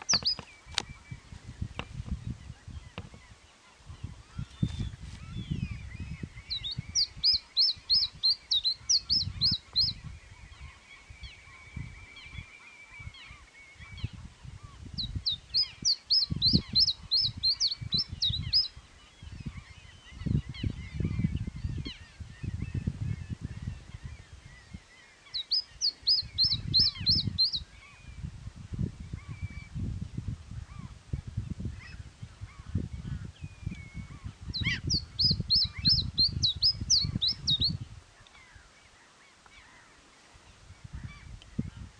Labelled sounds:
Common Chiffchaff (Phylloscopus collybita)
- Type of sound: song